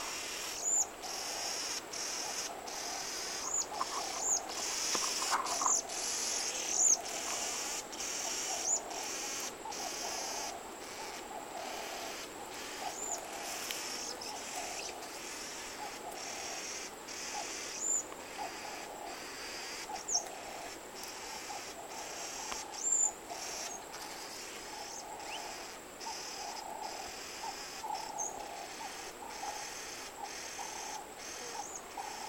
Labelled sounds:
White-breasted Cuckooshrike (Ceblepyris pectoralis)
- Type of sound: begging call, call
- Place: Manyoni, Singida, Tanzania
- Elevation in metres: 1400
- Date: 2014-07-27 17:20